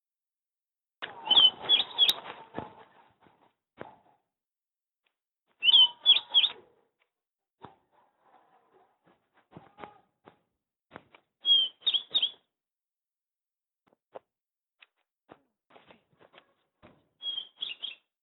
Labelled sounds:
Rusty-tailed Flycatcher (Ficedula ruficauda)
- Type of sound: song
- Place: Kalpa Eco Park, Kinnaur, Himachal Pradesh, India
- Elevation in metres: 2800
- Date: 2012-05-23 08:32
- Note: We observed birds carrying nesting material and another bird carrying food to a nesting location in a conifer tree. A cricket match was going on at a nearby school. Only the loud cricket commentary has been edited out without altering the intervals between the vocalisations